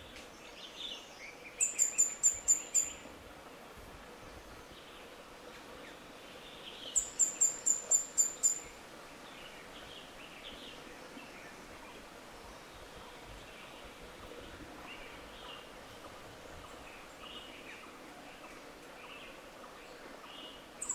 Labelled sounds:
Speckled Piculet (Picumnus innominatus)
- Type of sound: call